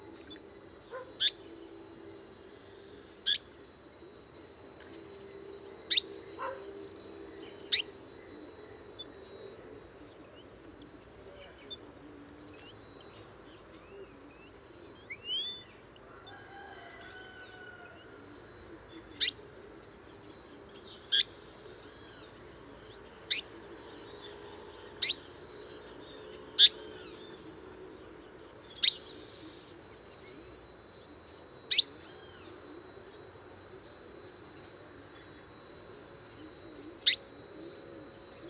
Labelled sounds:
Pale Baywing (Agelaioides fringillarius)
- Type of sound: call
- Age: adult
- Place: Puxinanã, Paraíba, Brazil
- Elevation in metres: 650
- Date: 2023-03-10 08:00